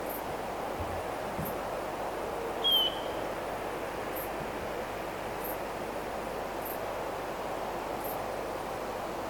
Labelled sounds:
European Golden Plover (Pluvialis apricaria)
- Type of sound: nocturnal flight call
- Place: Sääre, Torgu vald, Saaremaa, Estonia
- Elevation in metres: 10
- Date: 2020-09-24 05:00